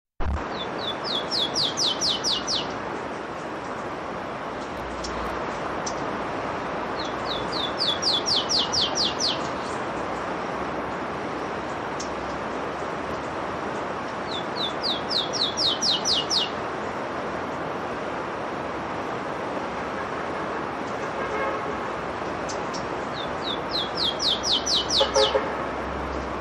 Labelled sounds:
Cuzco Warbler (Myiothlypis chrysogaster)
- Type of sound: song
- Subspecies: chrysogaster
- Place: Manu Road below San Pedro, Peru
- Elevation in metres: 1000
- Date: 2003-11-07